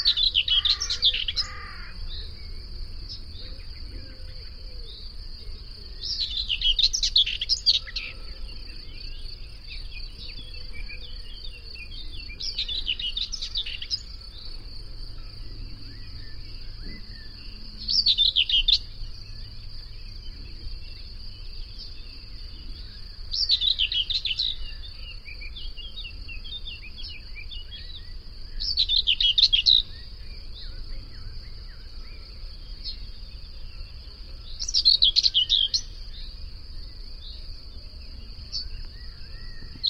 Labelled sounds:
Common Whitethroat (Curruca communis)
- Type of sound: song